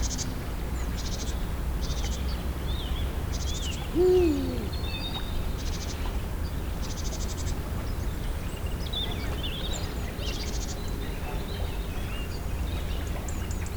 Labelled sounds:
Eurasian Eagle-Owl (Bubo bubo)